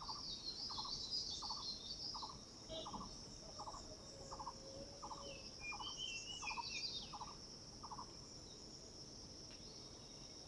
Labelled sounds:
Pale Blue Flycatcher (Cyornis unicolor)
- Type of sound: song